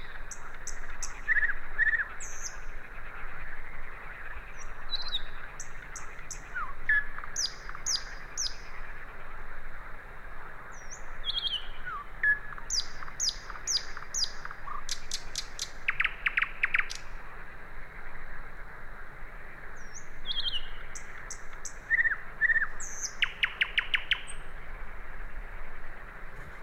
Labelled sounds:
Thrush Nightingale (Luscinia luscinia)
- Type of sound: song